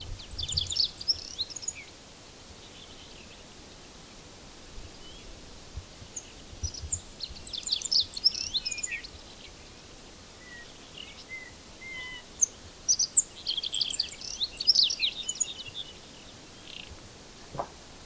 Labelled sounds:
Rock Bunting (Emberiza cia)
- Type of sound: song
- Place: Yahyalı, Kayseri, Turkey
- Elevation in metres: 1300
- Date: 2017-06-17 17:30